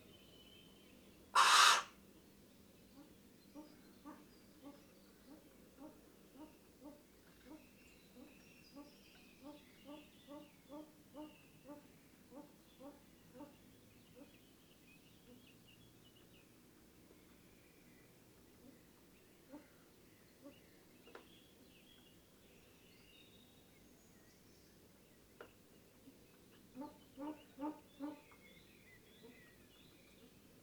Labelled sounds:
Western Barn Owl (Tyto alba)